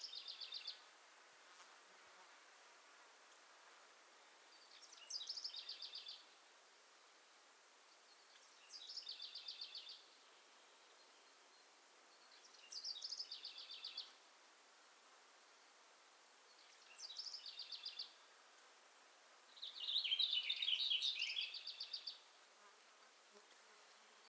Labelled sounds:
Cassin's Finch (Haemorhous cassinii)